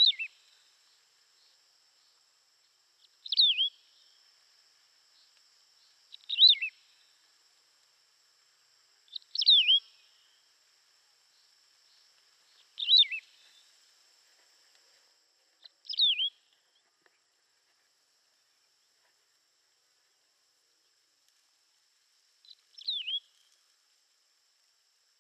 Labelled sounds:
Wedge-tailed Grass Finch (Emberizoides herbicola)